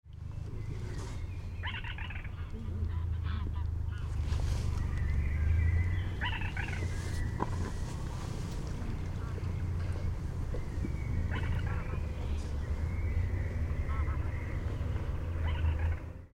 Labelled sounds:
Little Crake (Zapornia parva)
- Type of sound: call
- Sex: female
- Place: Hammarlotten, Ekerö Municipality, Stockholms län, Sweden
- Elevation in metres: 0
- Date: 2020-05-19 21:40
- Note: I am not sure about this: What about a young male? It seems strange that a female keeps singing night after night